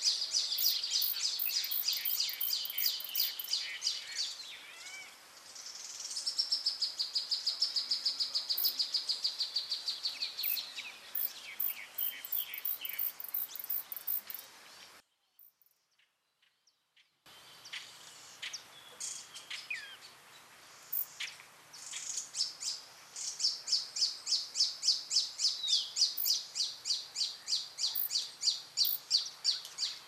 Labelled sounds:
Little Thornbird (Phacellodomus sibilatrix)